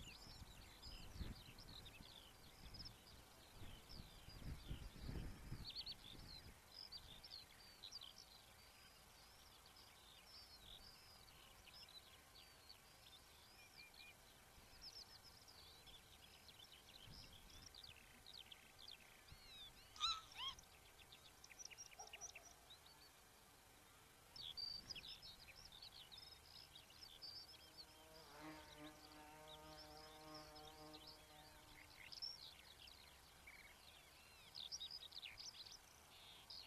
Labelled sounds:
Common Redshank (Tringa totanus)